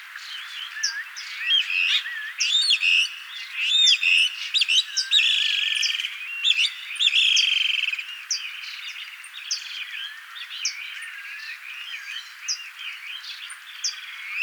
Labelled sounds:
Plumbeous Rail (Pardirallus sanguinolentus)